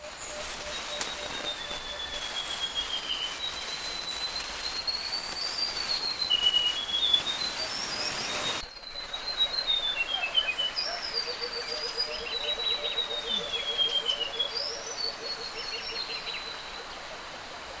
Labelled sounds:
White-browed Shortwing (Brachypteryx montana)
- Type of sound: song
- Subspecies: mindanensis
- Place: Mount Kitanglad, Mindanao, Philippines
- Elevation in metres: 2500
- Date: 2015-01-20 09:30